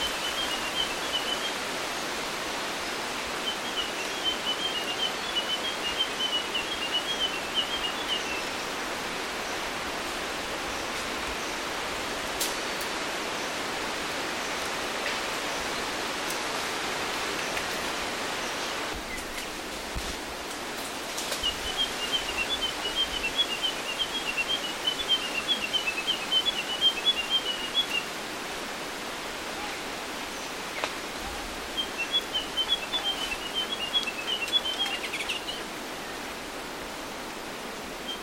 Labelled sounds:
Matinan Blue Flycatcher (Cyornis sanfordi)
- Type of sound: song